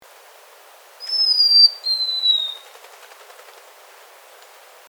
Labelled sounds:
Buff-breasted Mountain Tanager (Dubusia taeniata)
- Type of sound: call
- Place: Reserva Tapichalaca, Valladolid, Zamora-Chinchipe, Ecuador
- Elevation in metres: 2400
- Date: 2007-12-28 15:00